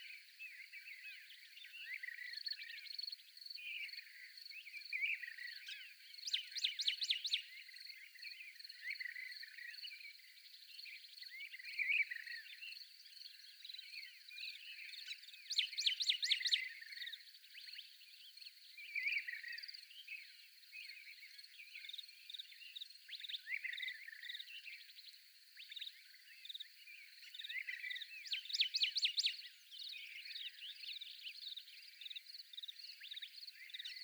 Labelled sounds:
Canyon Towhee (Melozone fusca)
- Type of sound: song